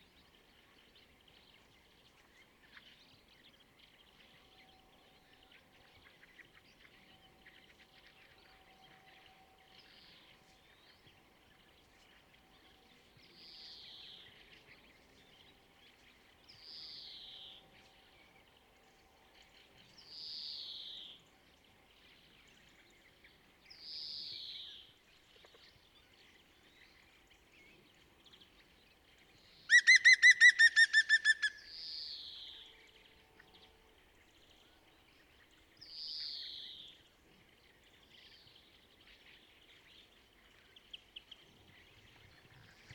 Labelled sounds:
European Green Woodpecker (Picus viridis)
- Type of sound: song